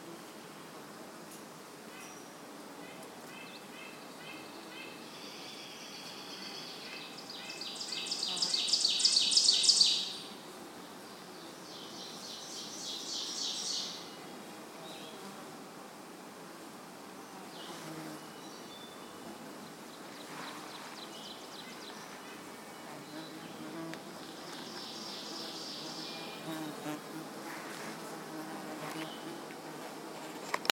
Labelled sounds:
Ovenbird (Seiurus aurocapilla)